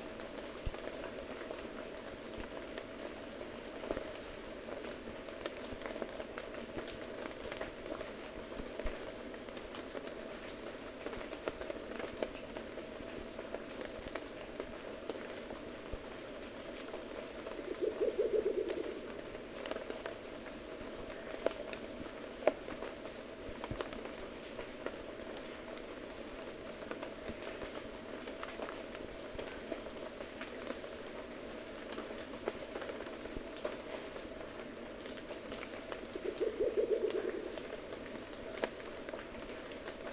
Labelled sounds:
Band-bellied Owl (Pulsatrix melanota)
- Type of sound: song